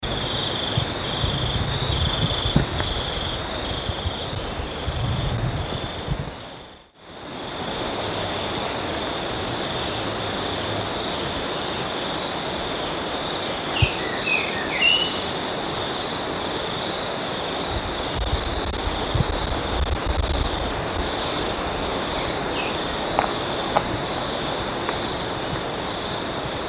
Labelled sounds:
Black-capped Sparrow (Arremon abeillei)
- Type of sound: song
- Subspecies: nigriceps
- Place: Zamora-Chinchipe: SE Zumba, Ecuador
- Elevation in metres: 1005
- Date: 2003-01-05 18:25